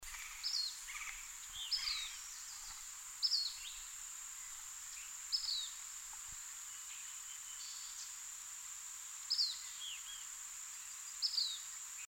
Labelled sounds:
Black Phoebe (Sayornis nigricans)
- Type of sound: song
- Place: Lake Patagonia, Santa Cruz County, Arizona, United States
- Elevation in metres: 1200
- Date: 2016-08-20 07:30